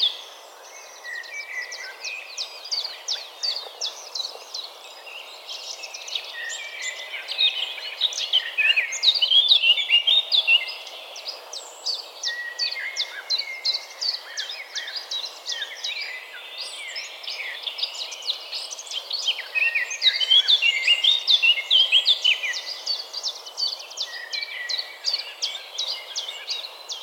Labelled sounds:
Eurasian Blackcap (Sylvia atricapilla)
- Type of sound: song